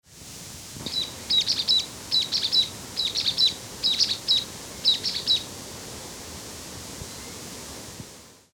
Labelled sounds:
Brown-backed Chat-Tyrant (Ochthoeca fumicolor)
- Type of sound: call
- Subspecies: brunneifrons
- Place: Napo: 7 km WSW Papallacta, Ecuador
- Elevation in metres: 3900
- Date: 1983-10-14